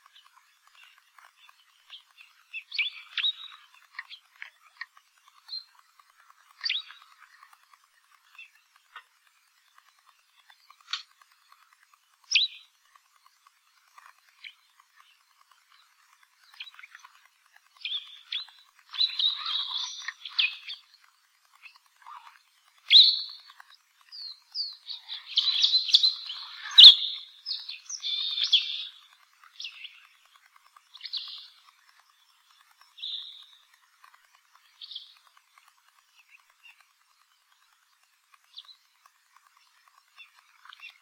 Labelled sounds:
Somali Starling (Onychognathus blythii)
- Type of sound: call